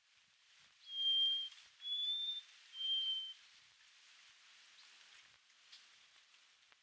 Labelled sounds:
Grey-headed Nigrita (Nigrita canicapillus)
- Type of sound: song
- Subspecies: emiliae
- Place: Libassa Ecolodge, Margibi, Liberia
- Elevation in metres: 10
- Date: 2015-05-31 09:30
- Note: Single bird singing from top of a tree, on edge of beach